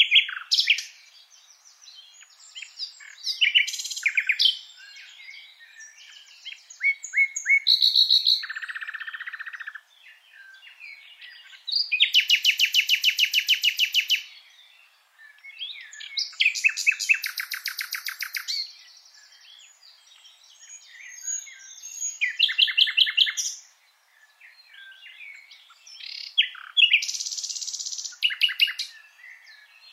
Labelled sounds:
Common Nightingale (Luscinia megarhynchos)
- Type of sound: song